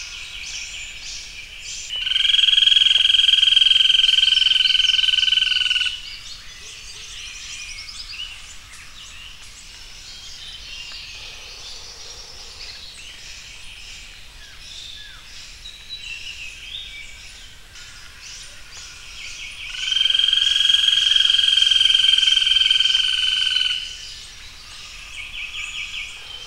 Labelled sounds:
Golden-olive Woodpecker (Colaptes rubiginosus)
- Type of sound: call
- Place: Bonampak, Chiapas, Mexico
- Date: 2003-04-11 07:15
- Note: ID certainty 100%. (Archiv. tape 165 side B track 42 seq. A)